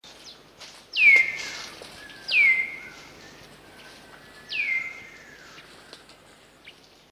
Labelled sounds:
Van Dam's Vanga (Xenopirostris damii)
- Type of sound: song
- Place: Ampijoroa Station, Ankarafonsika NP, Mahajanga Prov., Madagascar
- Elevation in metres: 320
- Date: 2001-11-12